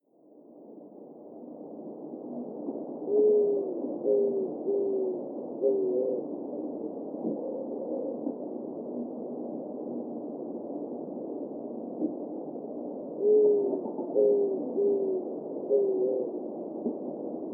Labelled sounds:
Eared Dove (Zenaida auriculata)
- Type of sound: song
- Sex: male
- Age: adult
- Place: Plaza Panama, Vitacura, Santiago, Región Metropolitana, Chile
- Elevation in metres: 750
- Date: 2019-12-14 07:30